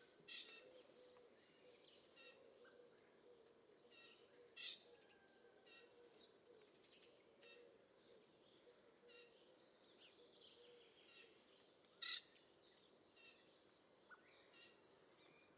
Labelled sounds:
Eurasian Reed Warbler (Acrocephalus scirpaceus)
- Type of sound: call